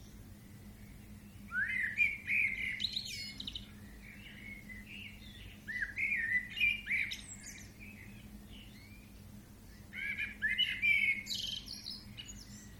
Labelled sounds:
Common Blackbird (Turdus merula)
- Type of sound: song